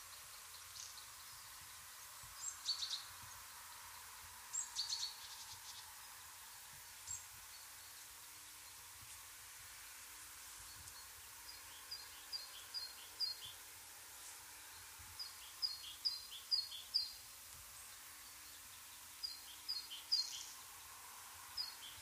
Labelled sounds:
Great Tit (Parus major)